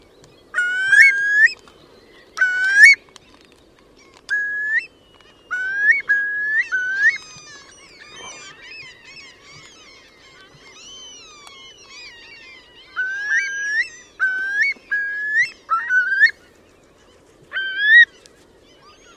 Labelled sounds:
Eurasian Curlew (Numenius arquata)
- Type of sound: call
- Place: De Cocksdorp, Texel, Noord-Holland, Netherlands
- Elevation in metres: 0
- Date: 2018-05-12 08:00